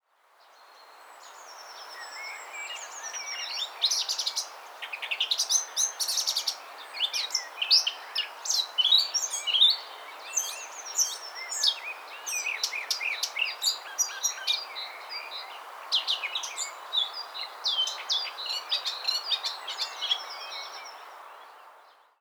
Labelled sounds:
Eurasian Blackcap (Sylvia atricapilla)
- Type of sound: imitation, song
- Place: Gemeinde Koblach (near Koblach), Feldkirch, Vorarlberg, Austria
- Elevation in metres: 420
- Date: 2023-04-13 07:30